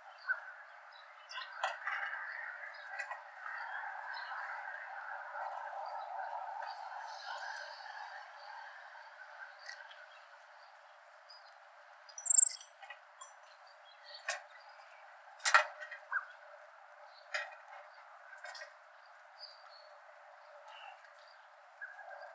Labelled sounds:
Common Blackbird (Turdus merula)